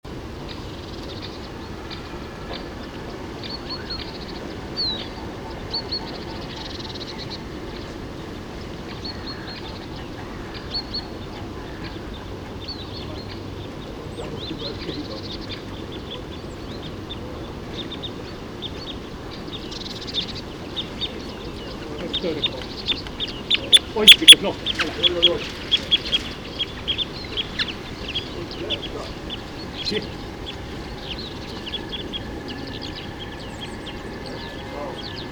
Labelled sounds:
Parrot Crossbill (Loxia pytyopsittacus)
- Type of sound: flight call
- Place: Horns Båtvarv, Sweden
- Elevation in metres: 0
- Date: 2023-10-16 09:30